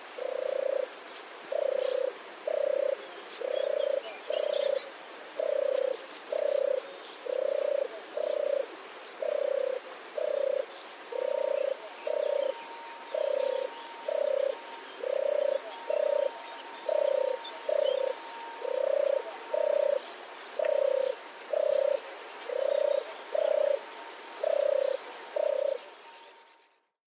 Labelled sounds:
European Turtle Dove (Streptopelia turtur)
- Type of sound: song